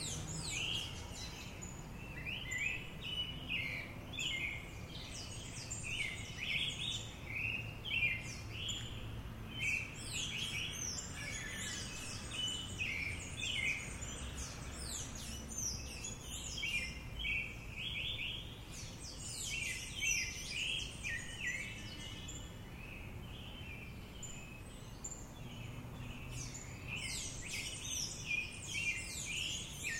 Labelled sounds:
Black-billed Thrush (Turdus ignobilis)
- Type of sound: dawn song